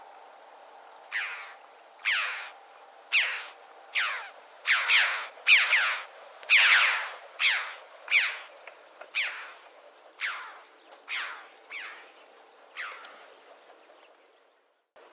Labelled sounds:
Red-billed Chough (Pyrrhocorax pyrrhocorax)
- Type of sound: flight call
- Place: Leuk, Rotafen (near Leuk), Leuk, Wallis, Switzerland
- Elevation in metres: 950
- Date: 2021-01-26 08:30